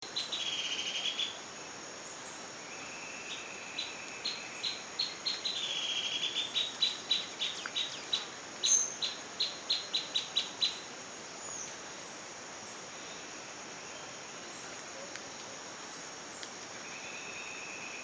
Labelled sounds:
Lesser Woodcreeper (Xiphorhynchus fuscus)
- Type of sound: call, song
- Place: Urussanga, Santa Catarina, Brazil
- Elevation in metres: 60
- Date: 2012-02-03 16:00